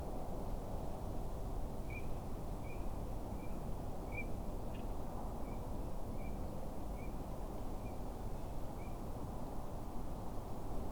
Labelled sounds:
Eurasian Teal (Anas crecca)
- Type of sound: nocturnal flight call
- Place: Great Britain (near Huddersfield), West Yorkshire, England, United Kingdom
- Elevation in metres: 150
- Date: 2021-03-19 02:30